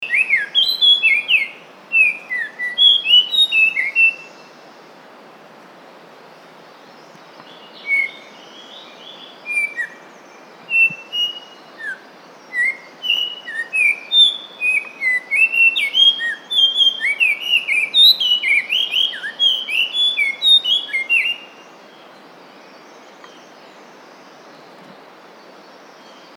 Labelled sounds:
White-browed Shortwing (Brachypteryx montana)
- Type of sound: song
- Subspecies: montana
- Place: Gunung Gede National Park, Java, Indonesia
- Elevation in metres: 1800
- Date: 2012-11-05 06:25
- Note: This taxon is so different from other "White-browed Shortwings" that it surely deserves specific status - Javan Shortwing